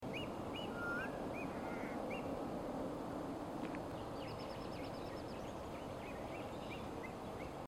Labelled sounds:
Little Eagle (Hieraaetus morphnoides)
- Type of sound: call
- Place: Oaklands Junction, Victoria, Australia
- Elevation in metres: 140
- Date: 2015-09-27 13:00
- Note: A bird calling in flight while being harassed by Little Ravens